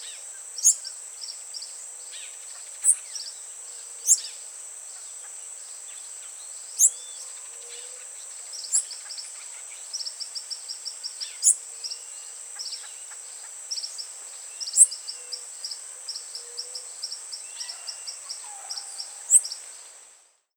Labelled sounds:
Lemon-rumped Tanager (Ramphocelus icteronotus)
- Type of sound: call
- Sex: male
- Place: Achiote, Colón, Panama
- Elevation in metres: 10
- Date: 2019-02-12 17:30